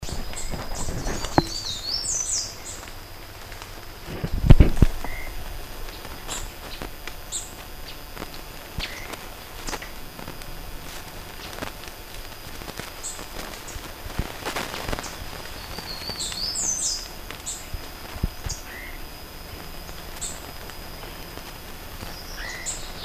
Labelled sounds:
Golden-crowned Warbler (Basileuterus culicivorus)
- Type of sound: song
- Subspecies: hypoleucus
- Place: Piracicaba, São Paulo, Brazil
- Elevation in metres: 460
- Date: 2013-02-22 10:00